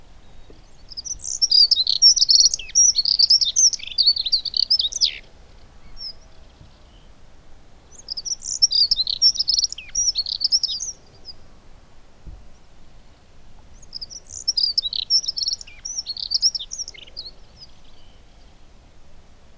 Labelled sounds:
Dunnock (Prunella modularis)
- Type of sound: call, song
- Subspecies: mabbotti
- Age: adult
- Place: O Baixo Miño (near A Estibada), Pontevedra, Galicia, Spain
- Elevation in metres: 650
- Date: 2024-03-19 13:00